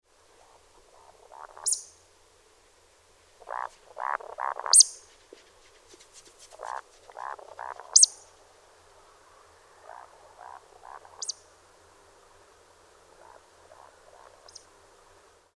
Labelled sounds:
Eurasian Woodcock (Scolopax rusticola)
- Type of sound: flight call, song
- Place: Gmina Ełk (near Ełk), ełcki, warmińsko-mazurskie, Poland
- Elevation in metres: 130
- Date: 2016-06-23 23:00